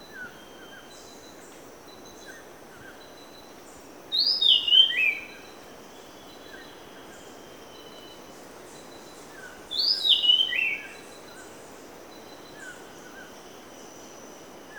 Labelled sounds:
White-breasted Wood Wren (Henicorhina leucosticta)